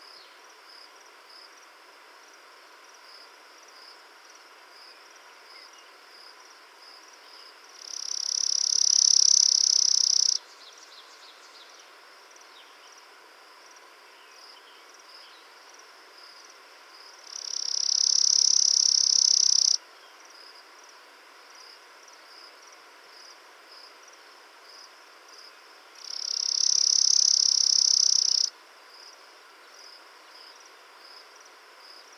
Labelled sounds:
Chipping Sparrow (Spizella passerina)
- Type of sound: call